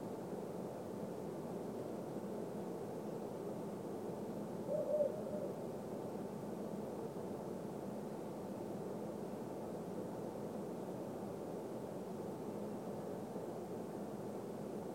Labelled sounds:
Himalayan Owl (Strix nivicolum)
- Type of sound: song